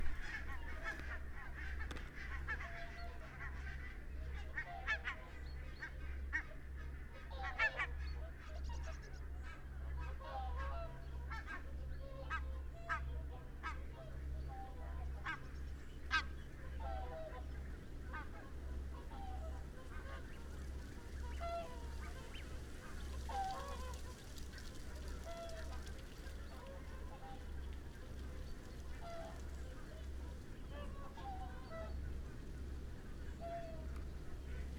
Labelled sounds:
Barnacle Goose (Branta leucopsis)
- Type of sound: call
- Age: adult
- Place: Caerlaverock WWT, Dumfriesshire, Scotland, United Kingdom
- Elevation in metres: 10
- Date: 2022-01-31 08:19